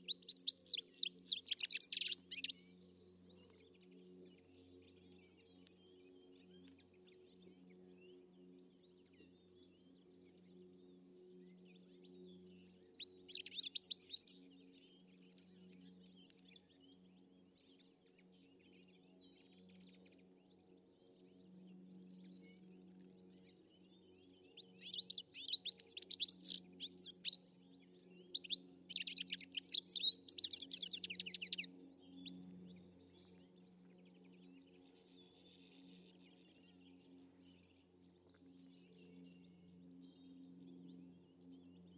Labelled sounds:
European Goldfinch (Carduelis carduelis)
- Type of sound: song